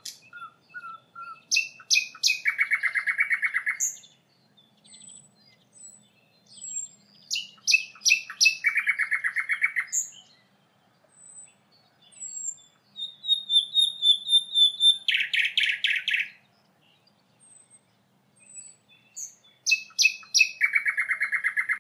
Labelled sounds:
Thrush Nightingale (Luscinia luscinia)
- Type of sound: song